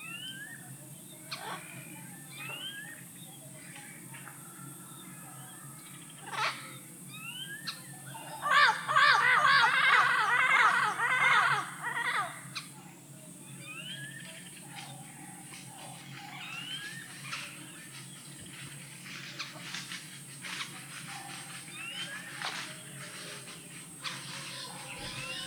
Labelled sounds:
Yellow-headed Amazon (Amazona oratrix)